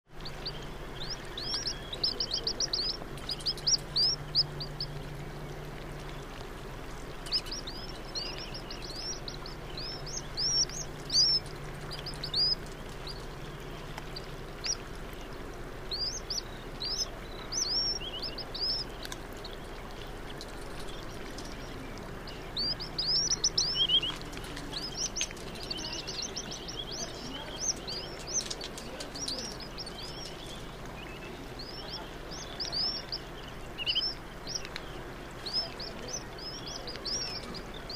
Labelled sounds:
Little Stint (Calidris minuta)
- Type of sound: call
- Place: Filim, Al Wusta Governorate, Oman
- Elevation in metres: 0
- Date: 2023-01-19 17:30